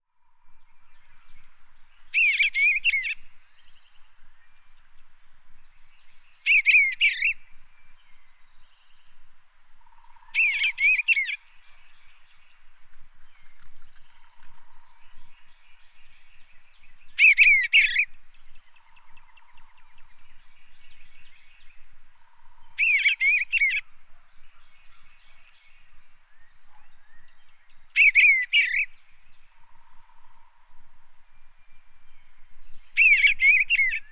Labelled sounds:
Eastern Bluebird (Sialia sialis)
- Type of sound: song
- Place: Sewanee, Franklin County, Tennessee, United States
- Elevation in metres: 580
- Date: 2008-03-09 10:21